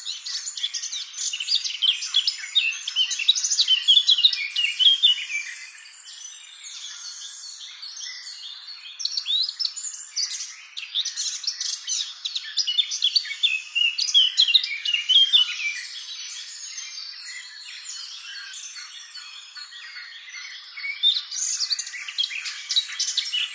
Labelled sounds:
Eurasian Blackcap (Sylvia atricapilla)
- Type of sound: song